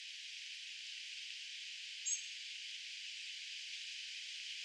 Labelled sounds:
European Robin (Erithacus rubecula)
- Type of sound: nocturnal flight call
- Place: Arrondissement de Compiègne (near Candor), Oise, Hauts-de-France, France
- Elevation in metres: 70
- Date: 2022-10-27 06:31
- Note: Nocmig : enregistreur Zoom H5, micros omnidirectionnels (stéréo), high pass filter 1000 Hz Habitat : village, openfields, boisements SNR : 8 dB (ISO/ITU)